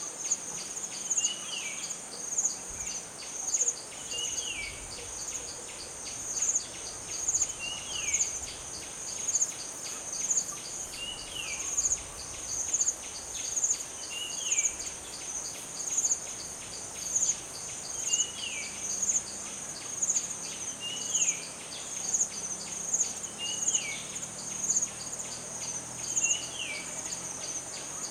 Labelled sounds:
Puff-throated Babbler (Pellorneum ruficeps)
- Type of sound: call